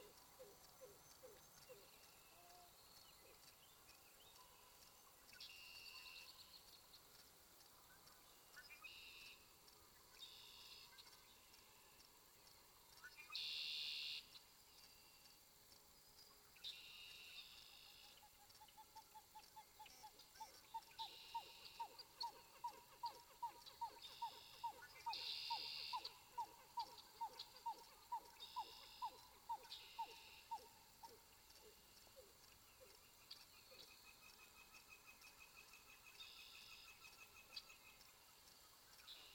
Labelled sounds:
Pied-billed Grebe (Podilymbus podiceps)
- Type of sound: call